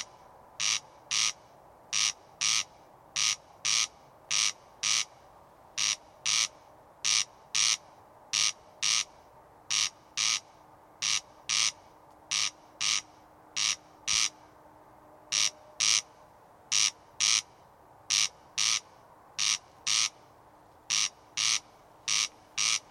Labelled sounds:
Corn Crake (Crex crex)
- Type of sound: song